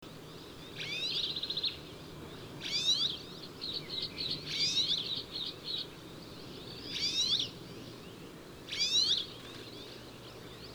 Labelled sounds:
Rock Sparrow (Petronia petronia)
- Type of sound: call
- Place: Demirkazık, Çamardı, Nigde, Turkey
- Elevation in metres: 1800
- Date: 2000-05-10 18:30